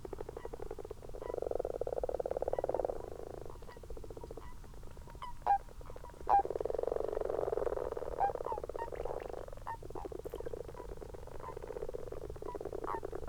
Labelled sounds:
Common Frog (Rana temporaria)
- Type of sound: advertisement call